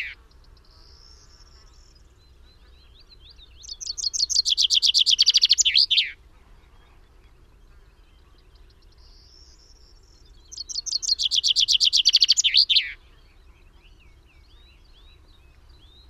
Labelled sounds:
Common Chaffinch (Fringilla coelebs)
- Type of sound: song